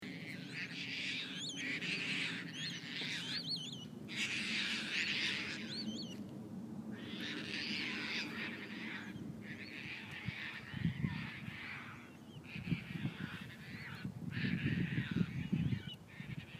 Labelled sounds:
Caspian Tern (Hydroprogne caspia)
- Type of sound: call
- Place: Bolinas Lagoon, Marin County, California, United States
- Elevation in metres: 0
- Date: 2015-07-27 18:30